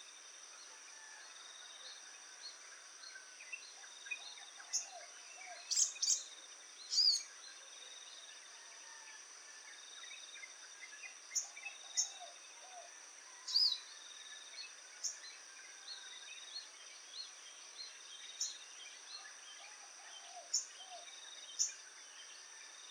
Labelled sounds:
Olive-backed Sunbird (Cinnyris jugularis)
- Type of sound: song